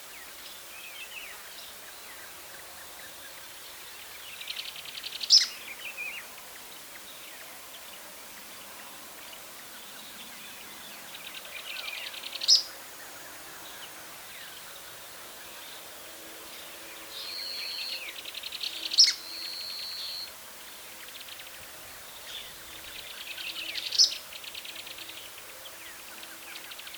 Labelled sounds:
Mouse-colored Tyrannulet (Phaeomyias murina)
- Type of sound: song